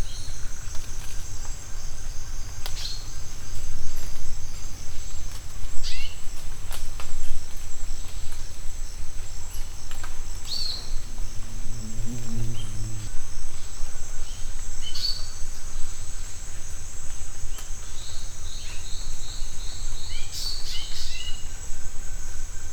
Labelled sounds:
Tawny-faced Gnatwren (Microbates cinereiventris)